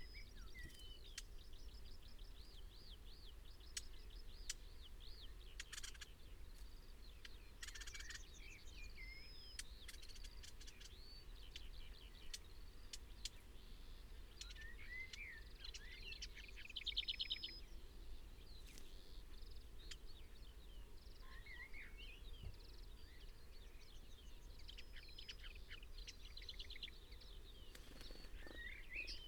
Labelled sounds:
Lesser Whitethroat (Curruca curruca)